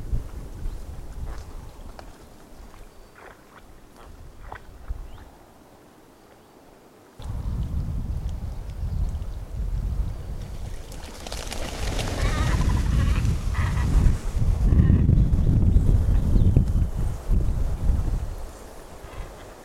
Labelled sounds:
Glossy Ibis (Plegadis falcinellus)
- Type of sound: call